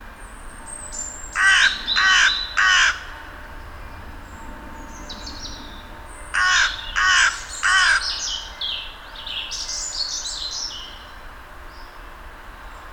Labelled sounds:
Carrion Crow (Corvus corone)
- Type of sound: call, song
- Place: Toulouse, Haute-Garonne, Languedoc-Roussillon Midi-Pyrénées, France
- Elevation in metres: 140
- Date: 2016-11-27 08:30
- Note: Recorded with Tascam DR05 and amplified parabole Wildtronics, mono model - Normalized with Audacity - Bass filter - 31 - TOULOUSE, le 27 novembre 2016 8h15, Bazacle. Posed at the top of a tree